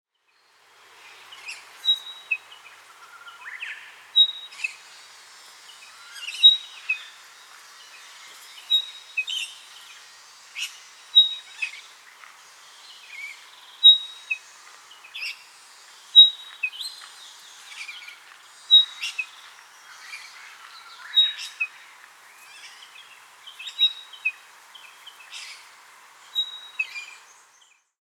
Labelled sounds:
Spotted Pardalote (Pardalotus punctatus)
- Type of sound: song
- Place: Peter Murrell Conservation Area, Tas, Australia
- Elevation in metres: 60
- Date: 2020-11-18 11:30